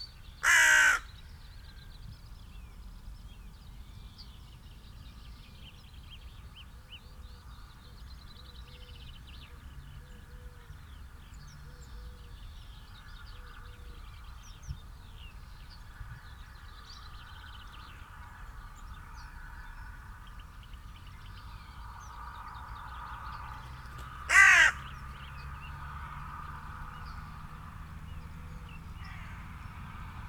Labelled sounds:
Carrion Crow (Corvus corone)